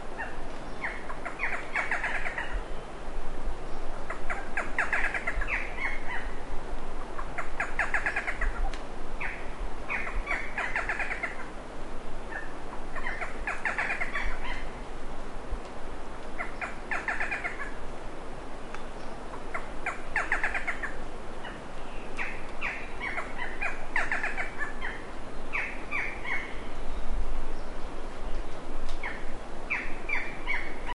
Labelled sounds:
Barred Forest Falcon (Micrastur ruficollis)
- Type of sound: song